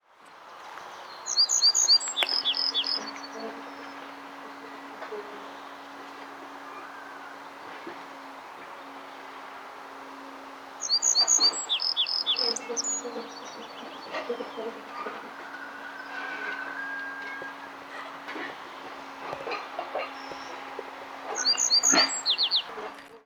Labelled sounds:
Little Bunting (Emberiza pusilla)
- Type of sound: song
- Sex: male
- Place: Kuusamo, Koillismaa, Pohjois-Pohjanmaa, Finland
- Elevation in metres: 260
- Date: 2023-06-13 12:30
- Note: HPF, industrial noise on the background